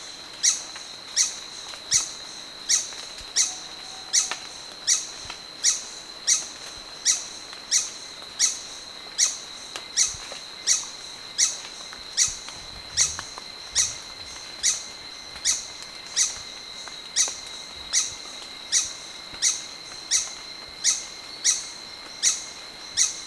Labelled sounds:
Green Hermit (Phaethornis guy)
- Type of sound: song